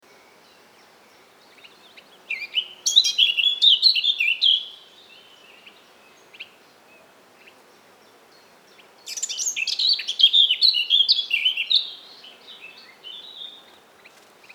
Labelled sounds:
Eurasian Blackcap (Sylvia atricapilla)
- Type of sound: song
- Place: Cilgwyn, Carmarthenshire, Wales, United Kingdom
- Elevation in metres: 80
- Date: 2018-06-06 19:00
- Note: Typical song phrase interspersed with soft repeated "widdup" notes